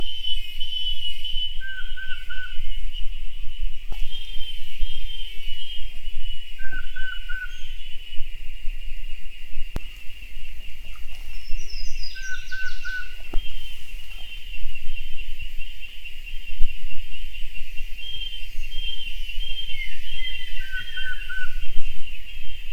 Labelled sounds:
Flavescent Warbler (Myiothlypis flaveola)
- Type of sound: song
- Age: adult
- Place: Taquaral de Goiás, Taquaral de Goiás, Goiás, Brazil
- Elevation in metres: 750
- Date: 2021-10-21 11:22